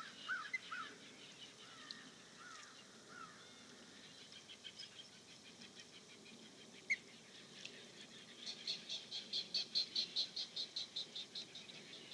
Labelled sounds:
Clapper Rail (Rallus crepitans)